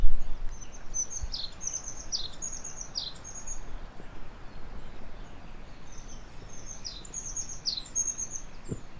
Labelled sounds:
European Crested Tit (Lophophanes cristatus)
- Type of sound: song
- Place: Brandenburg (near Havelaue), Brandenburg, Germany
- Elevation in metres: 30
- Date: 2017-04-15 11:30